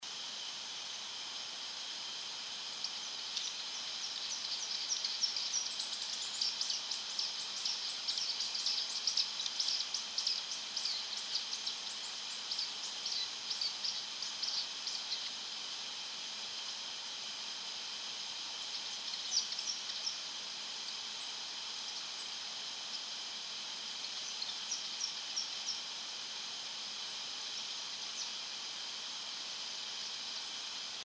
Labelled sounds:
Grey-capped Hemispingus (Kleinothraupis reyi)
- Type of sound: Sond
- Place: PN Sierra Nevada (La Mucuy), Merida, Venezuela
- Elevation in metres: 2775
- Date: 2000-02-20 16:30
- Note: Nublado. A couple. A third bird near (1 m)